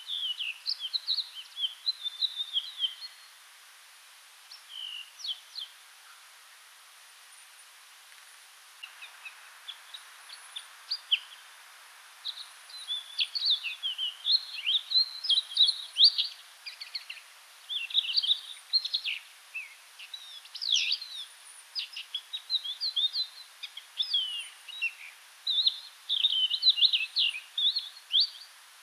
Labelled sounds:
Crested Lark (Galerida cristata)